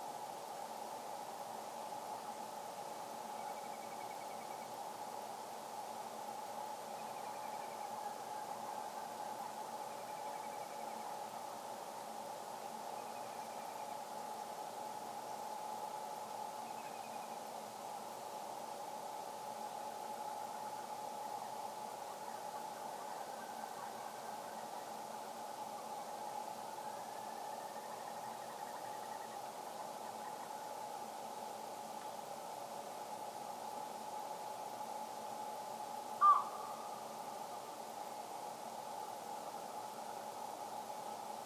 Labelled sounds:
Eurasian Bittern (Botaurus stellaris)
- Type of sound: nocturnal flight call